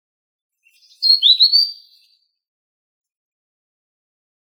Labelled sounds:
Grey-headed Canary-flycatcher (Culicicapa ceylonensis)
- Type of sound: song
- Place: Wawushan, Meishan, Sichuan, China
- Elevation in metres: 1200
- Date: 2019-06-08 08:00
- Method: in the hand